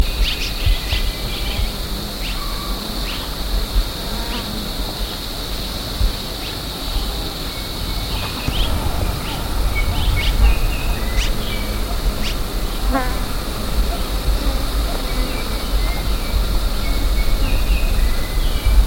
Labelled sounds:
Striated Swallow (Cecropis striolata)
- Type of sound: call
- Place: Luzon, Cagayan Province, Isabella, Sierra Madre Mts., Mt. Hamut, Philippines
- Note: Previously published on AVoCet as AV5201. Certainty: 100%. ID determined by: seen. Age: GPS: Xeno-canto. Recorded May 22-23, 1997